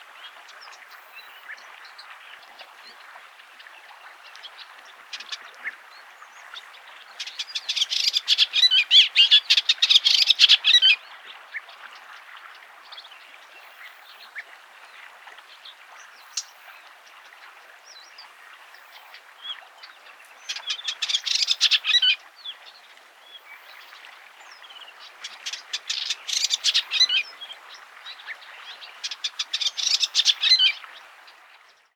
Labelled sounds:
Eastern Olivaceous Warbler (Iduna pallida)